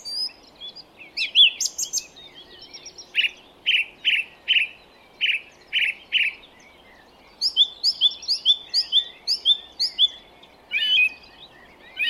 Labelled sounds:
Song Thrush (Turdus philomelos)
- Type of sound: song